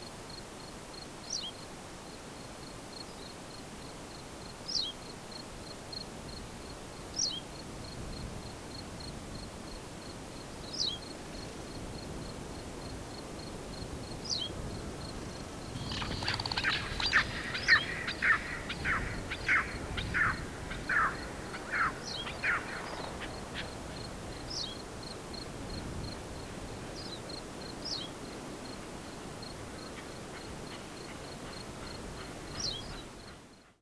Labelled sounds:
Berthelot's Pipit (Anthus berthelotii)
- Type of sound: song